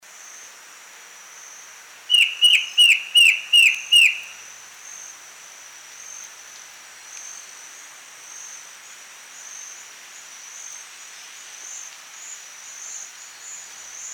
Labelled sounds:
Black-headed Antbird (Percnostola rufifrons)
- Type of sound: song
- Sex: male
- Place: Presidente Figueiredo, AM. Iracema Falls Hotel, Brazil
- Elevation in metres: 140
- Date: 2000-11-30 09:24
- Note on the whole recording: secondary growth - first take natural, second after playback - male seen on forest floor, c.15m away